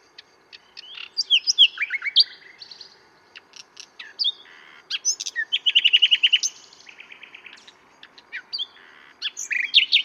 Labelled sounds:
Common Nightingale (Luscinia megarhynchos)
- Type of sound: song